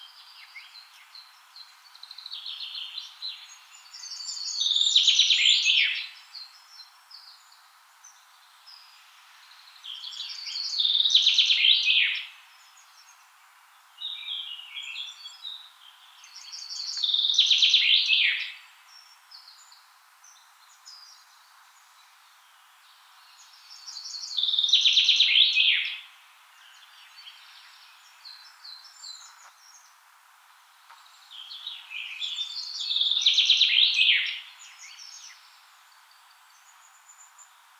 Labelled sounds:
Common Chaffinch (Fringilla coelebs)
- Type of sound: song